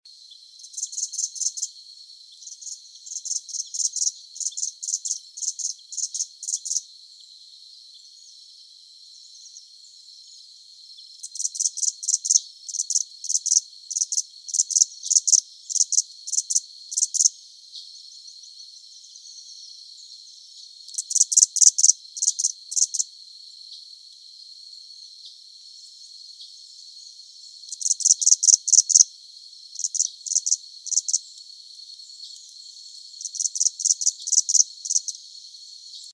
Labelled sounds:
Sapphire-spangled Emerald (Chionomesa lactea)
- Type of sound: song
- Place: Inhotim, Brumadinho, Minas Gerais State, Brazil
- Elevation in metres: 830
- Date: 2008-01-24